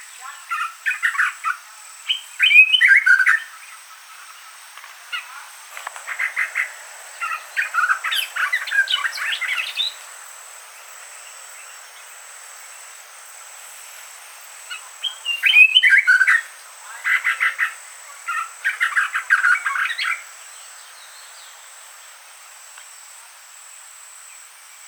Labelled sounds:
Little Greenbul (Eurillas virens)
- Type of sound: song